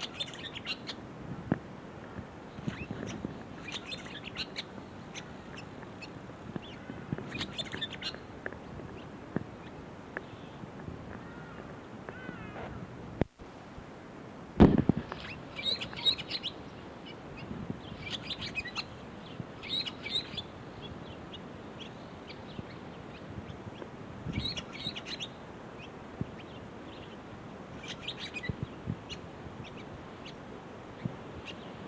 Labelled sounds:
Gurney's Sugarbird (Promerops gurneyi)
- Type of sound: alarm call